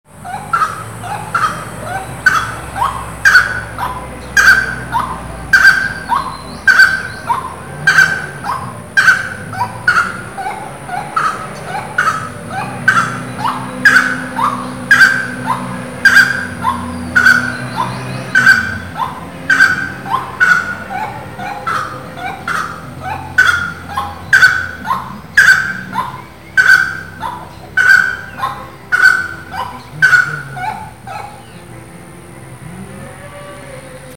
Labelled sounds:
Grey-cowled Wood Rail (Aramides cajaneus)
- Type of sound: song
- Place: Lepanto (near Jicaral), Puntarenas Province, Costa Rica
- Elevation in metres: 20
- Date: 2018-07-18 14:30